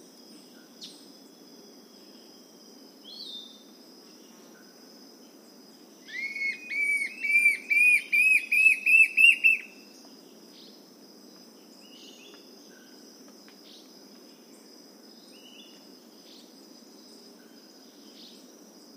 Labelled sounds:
Tufted Antshrike (Mackenziaena severa)
- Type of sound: song